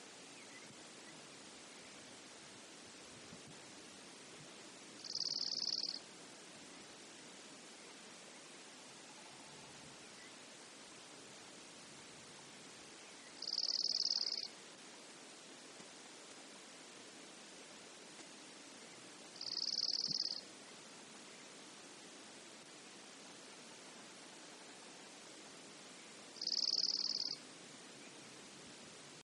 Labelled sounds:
Dark-eyed Junco (Junco hyemalis)
- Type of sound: song